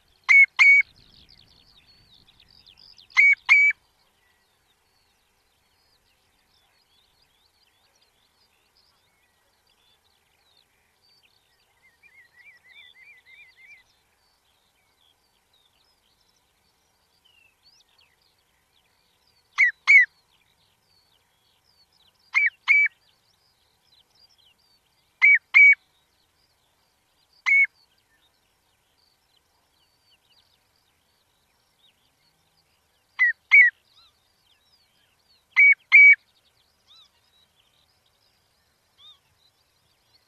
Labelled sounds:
Common Redshank (Tringa totanus)